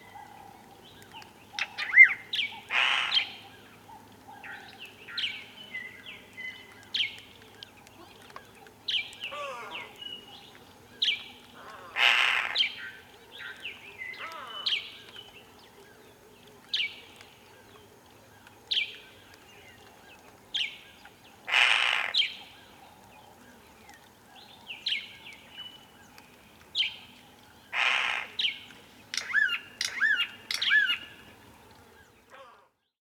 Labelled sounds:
Black-backed Puffback (Dryoscopus cubla)
- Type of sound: song